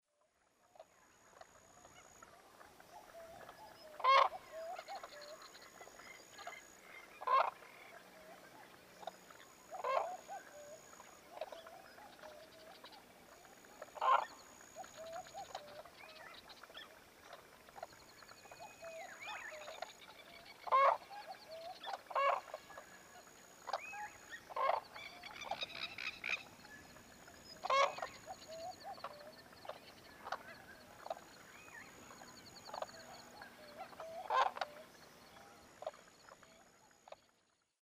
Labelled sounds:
Brolga (Antigone rubicunda)
- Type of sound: call
- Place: Bromfield Swamp, Queensland, Australia
- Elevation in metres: 750
- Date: 2015-08-19 08:30